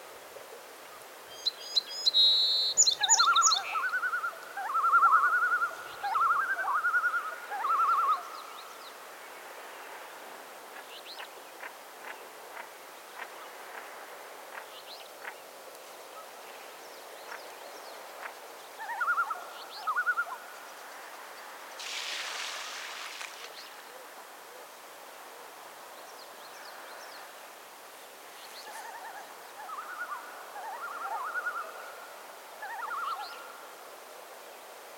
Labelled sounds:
Common Loon (Gavia immer)
- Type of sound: call